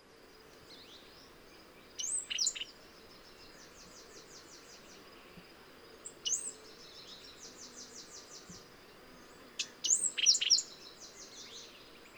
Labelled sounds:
Five-striped Sparrow (Amphispizopsis quinquestriata)
- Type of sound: song